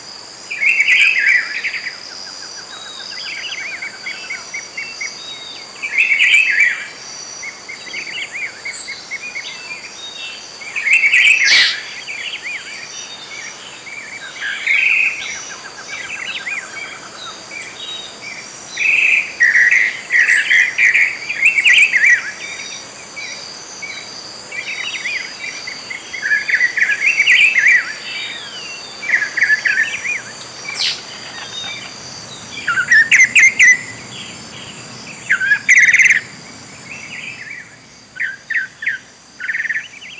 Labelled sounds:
Rufous-browed Peppershrike (Cyclarhis gujanensis)
- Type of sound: song
- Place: Finca La Bretaña, Vereda Guaracuara, San Luis de Palenque, Casanare, Colombia
- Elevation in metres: 190
- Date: 2012-07-08 09:30
- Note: Mata de monte.Reference:OHMJPLCB840